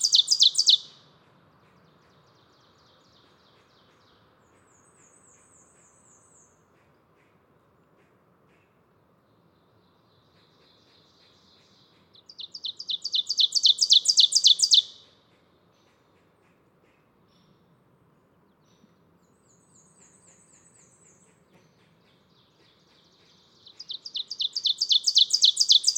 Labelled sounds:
Ovenbird (Seiurus aurocapilla)
- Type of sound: song